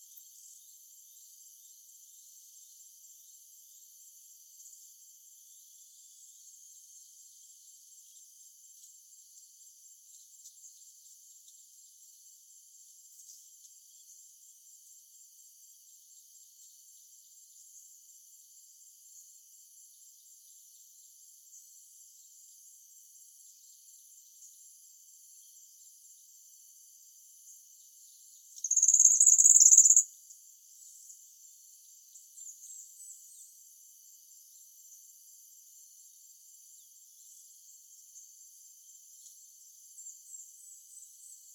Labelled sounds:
Lanceolated Warbler (Locustella lanceolata)
- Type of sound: subsong